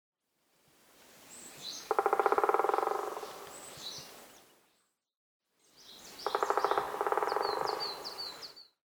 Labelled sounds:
White-backed Woodpecker (Dendrocopos leucotos)
- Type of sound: drumming
- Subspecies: leucotos
- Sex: male
- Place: Wulingshan Forest Station, Beijing Shi, China
- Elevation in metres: 1300
- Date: 2021-03-04 10:00
- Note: merged from two drum rolls of one bird